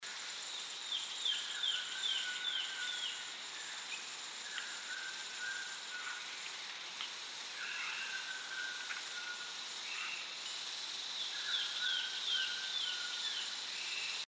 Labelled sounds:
Dusky-capped Woodcreeper (Lepidocolaptes fuscicapillus)
- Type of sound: song
- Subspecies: fuscicapillus
- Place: Igarapé São José, Parque Nacional da Amazônia, Itaituba, Pará, Brazil
- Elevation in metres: 50
- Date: 2012-08-02 18:25
- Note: DCB 659-5e